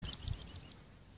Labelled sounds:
Buff-bellied Pipit (Anthus rubescens)
- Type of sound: flight call
- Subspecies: japonicus
- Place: Emek HaMayanot, Israel, North District
- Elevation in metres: -240
- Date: 2017-12-01 10:00